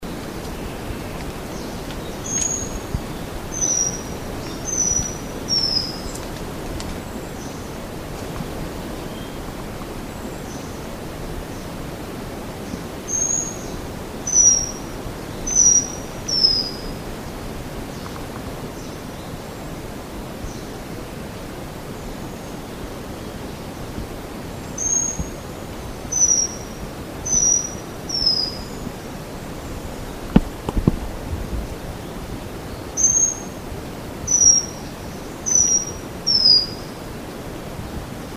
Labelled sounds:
Pygmy Cupwing (Pnoepyga pusilla)
- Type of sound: song
- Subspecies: timorensis
- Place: Gunung Mutis, Timor, Indonesia
- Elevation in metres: 1800